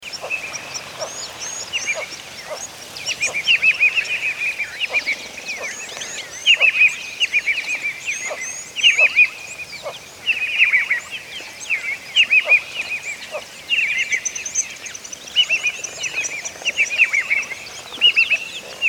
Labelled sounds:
Red-faced Mousebird (Urocolius indicus)
- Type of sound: call
- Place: Kruger Park, Ehlanzeni, Mpumalanga, South Africa
- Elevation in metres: 320
- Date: 2019-07-09 10:00
- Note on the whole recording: Whirring wings of Red-billed Quelea flock flying out of trees. Plane flies overhead late in recording